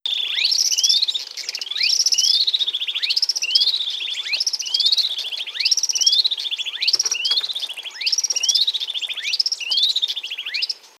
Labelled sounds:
Hunter's Cisticola (Cisticola hunteri)
- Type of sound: duet, song
- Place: Castle Forest Lodge, Mount Kenya Forest, Kirinyaga County, Kenya
- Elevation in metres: 2100
- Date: 2022-12-14 07:40